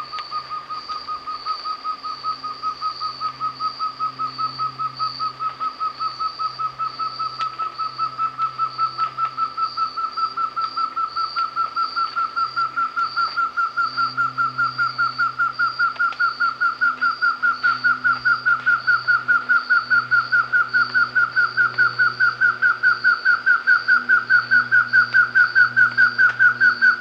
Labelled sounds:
Schwartz's Antthrush (Chamaeza turdina)
- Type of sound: song